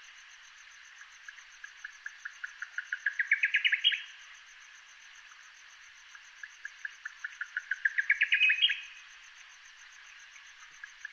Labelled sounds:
Buff-collared Nightjar (Antrostomus ridgwayi)
- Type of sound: song